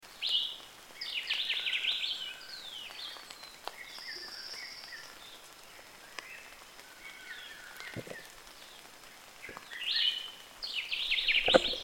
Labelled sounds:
Sombre Greenbul (Andropadus importunus)
- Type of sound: song
- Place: Marutswa Forest, Bulwer, KwaZulu-Natal, South Africa
- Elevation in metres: 1500
- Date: 2018-12-26 06:22